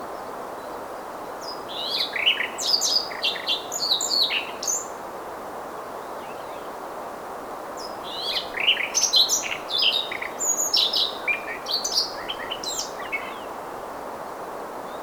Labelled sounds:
Siberian Rubythroat (Calliope calliope)
- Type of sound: song